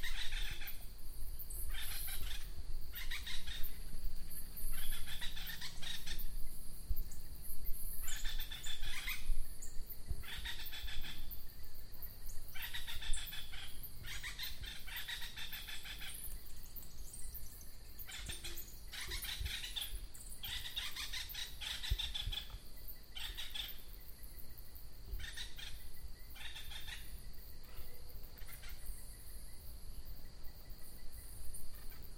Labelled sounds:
Acorn Woodpecker (Melanerpes formicivorus)